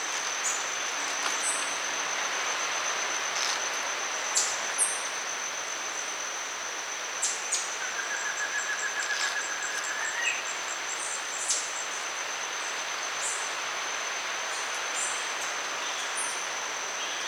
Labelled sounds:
Black-crowned Antshrike (Thamnophilus atrinucha)
- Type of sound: song